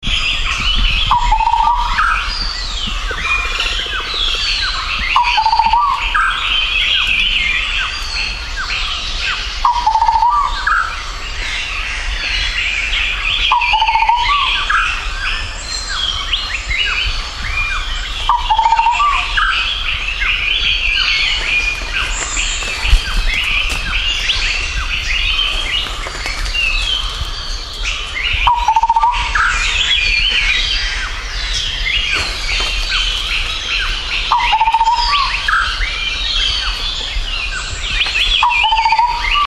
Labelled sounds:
Indian Scimitar Babbler (Pomatorhinus horsfieldii)
- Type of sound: call, song
- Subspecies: travancoreensis
- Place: Ernakulam, Kerala, India
- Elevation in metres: 460
- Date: 2009-12-14